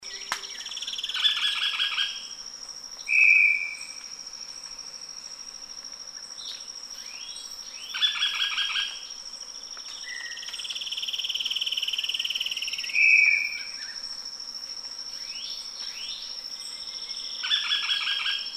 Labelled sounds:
Brown Tinamou (Crypturellus obsoletus)
- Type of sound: call, song
- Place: Ubatuba, SP. Folha Seca, Brazil
- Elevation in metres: 30
- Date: 2001-01-05 06:45